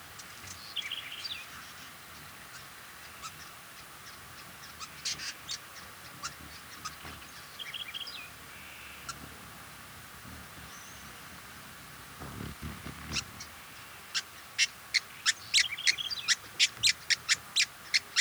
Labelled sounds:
Hooded Visorbearer (Augastes lumachella)